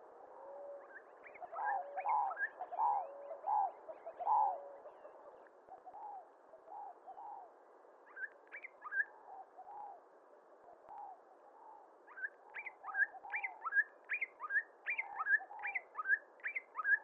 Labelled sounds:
Inca Dove (Columbina inca)
- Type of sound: song